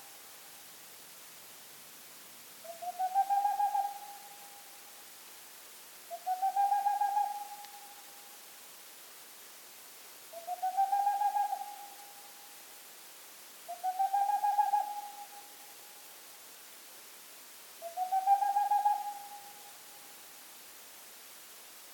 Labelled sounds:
Boreal Owl (Aegolius funereus)
- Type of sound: song